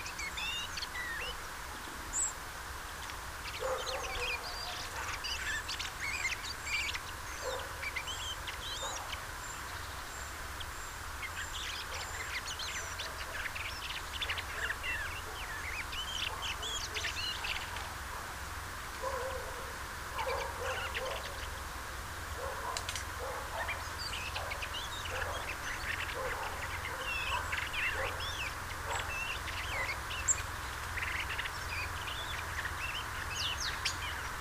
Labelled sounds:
Redwing (Turdus iliacus)
- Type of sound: subsong